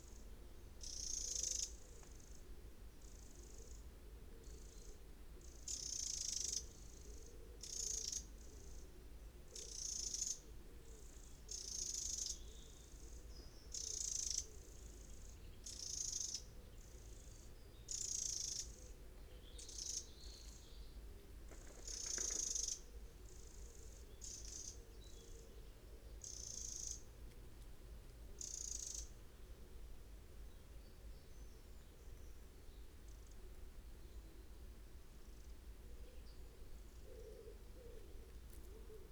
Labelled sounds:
Eurasian Wren (Troglodytes troglodytes)